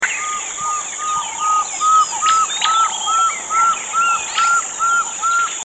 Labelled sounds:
Pearl-spotted Owlet (Glaucidium perlatum)
- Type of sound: Call
- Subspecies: diurnum
- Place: Waterberg, Namibia
- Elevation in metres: 1000
- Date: 2009-11-22 5:47